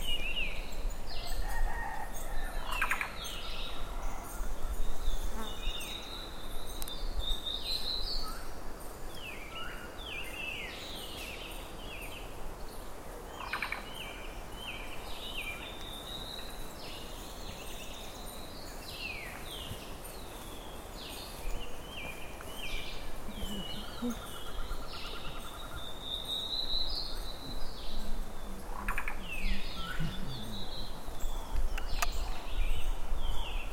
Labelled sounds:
Black-billed Cuckoo (Coccyzus erythropthalmus)
- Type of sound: call
- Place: Jorupe reserve, east of Macará, Loja, Ecuador
- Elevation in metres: 700
- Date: 2015-03-22 09:30
- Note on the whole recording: Bird glimpsed but mostly hidden